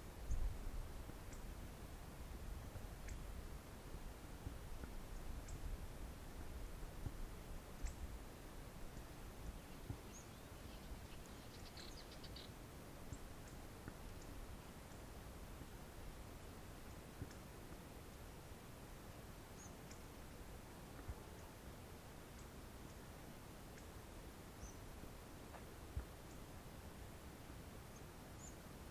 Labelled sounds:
Hawfinch (Coccothraustes coccothraustes)
- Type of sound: call